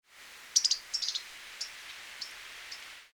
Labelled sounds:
Southern Hyliota (Hyliota australis)
- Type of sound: call
- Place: Mutinondo Wilderness area, Northern Province, Zambia
- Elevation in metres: 1500
- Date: 2021-04-25